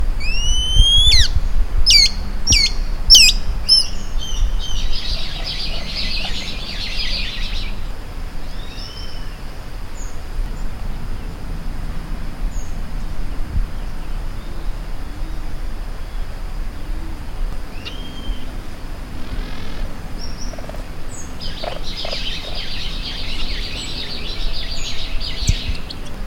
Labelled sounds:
Rusty-margined Flycatcher (Myiozetetes cayanensis)
- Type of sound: call, song
- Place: El Reodo, Copacabana, Antioquia, Colombia
- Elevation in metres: 1600
- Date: 2016-01-26 09:30